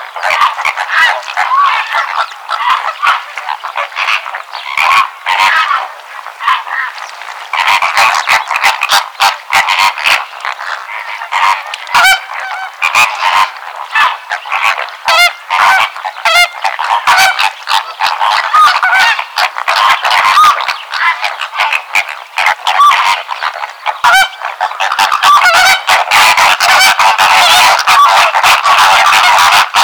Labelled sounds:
Greater Flamingo (Phoenicopterus roseus)